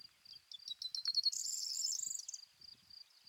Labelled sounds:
Corn Bunting (Emberiza calandra)
- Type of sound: song
- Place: Zawada, gmina Turawa, Opolskie, Poland
- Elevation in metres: 160
- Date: 2023-06-08 20:20